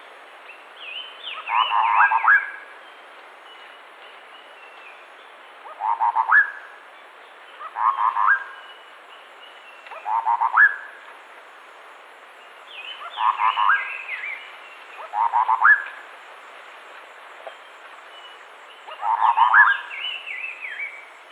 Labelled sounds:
White-browed Scimitar Babbler (Pomatorhinus schisticeps)